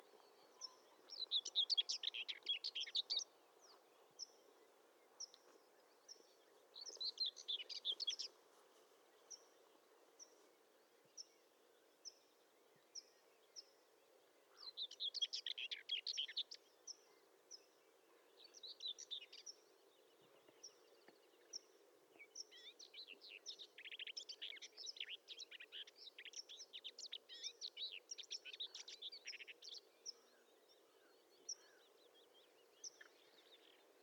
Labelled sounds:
Common Whitethroat (Curruca communis)
- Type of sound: imitation, song
- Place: Lough Boora, County Offaly, Ireland
- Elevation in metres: 50
- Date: 2022-05-28 07:30